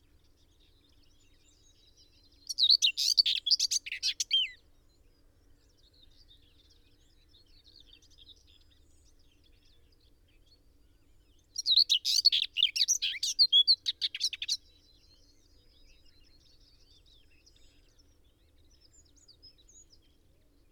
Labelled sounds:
Common Whitethroat (Curruca communis)
- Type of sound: song